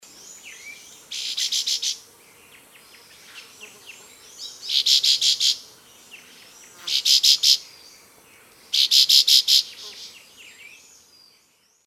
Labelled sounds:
Chestnut-bellied Euphonia (Euphonia pectoralis)
- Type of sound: call
- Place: Brazil Boa Nova, BA - wet forest, Brazil
- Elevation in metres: 825
- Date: 2001-11-08 09:25